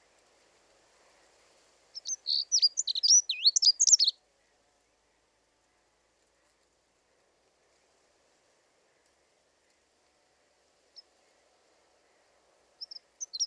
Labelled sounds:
Dunnock (Prunella modularis)
- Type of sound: song